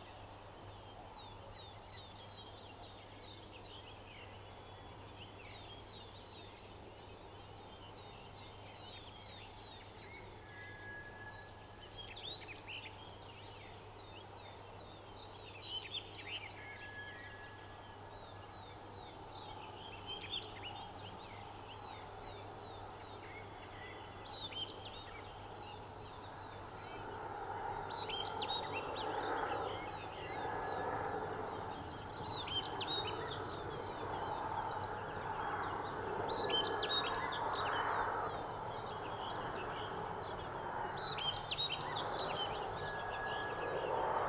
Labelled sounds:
Hazel Grouse (Tetrastes bonasia)
- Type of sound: song